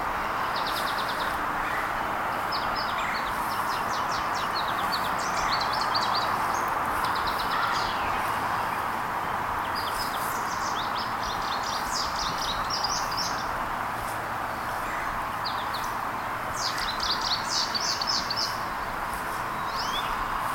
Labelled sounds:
American Goldfinch (Spinus tristis)